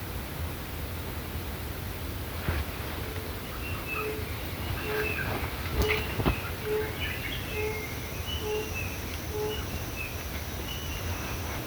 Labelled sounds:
Hairy-breasted Barbet (Tricholaema hirsuta)
- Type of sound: song